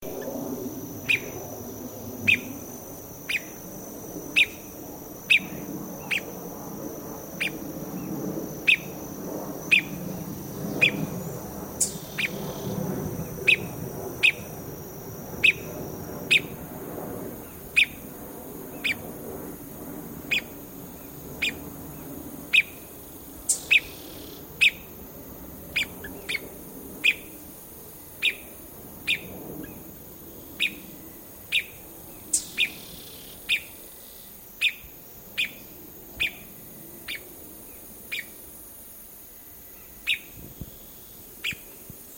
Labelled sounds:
White-shouldered Fire-eye (Pyriglena leucoptera)
- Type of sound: call
- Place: Guarulhos, São Paulo, Brazil
- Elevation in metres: 800
- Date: 2013-03-05 10:30